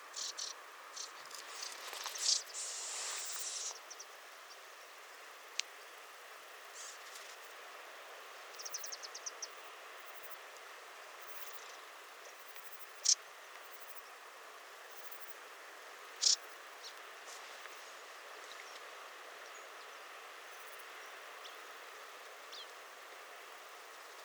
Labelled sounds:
Sedge Warbler (Acrocephalus schoenobaenus)
- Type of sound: alarm call, begging call, call
- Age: juvenile
- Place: Ouessant, Finistère, Bretagne, France
- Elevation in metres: 20
- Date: 2020-08-16 09:00